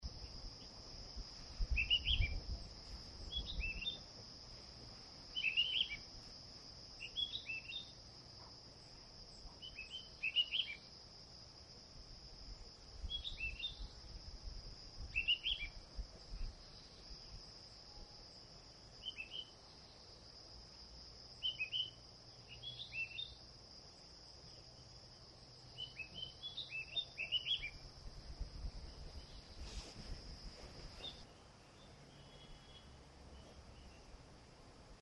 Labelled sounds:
Ashy Bulbul (Hemixos flavala)
- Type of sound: call
- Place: Sattal Ashram, Nainital, Uttarakhand, India
- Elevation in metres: 1400
- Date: 2015-10-27 08:00